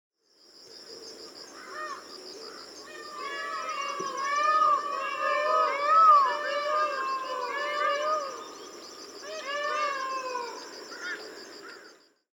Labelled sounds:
Indian Peafowl (Pavo cristatus)
- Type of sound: call
- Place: Miyaragawa river, Ishigaki-jima, Japan
- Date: 2015-05-25 18:30